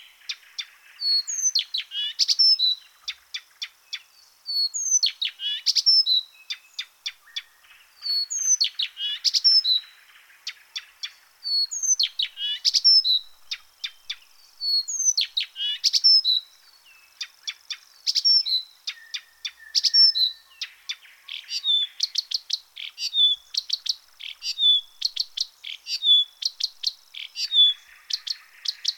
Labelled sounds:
Blyth's Reed Warbler (Acrocephalus dumetorum)